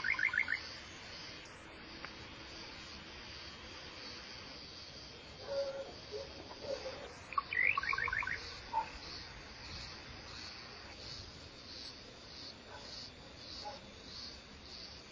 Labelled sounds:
Little Nightjar (Setopagis parvula)